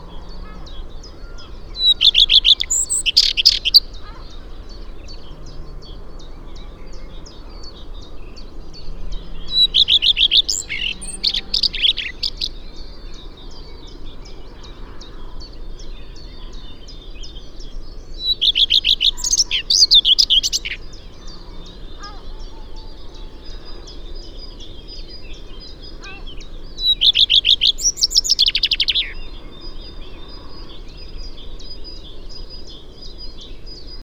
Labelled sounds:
Common Redstart (Phoenicurus phoenicurus)
- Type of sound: song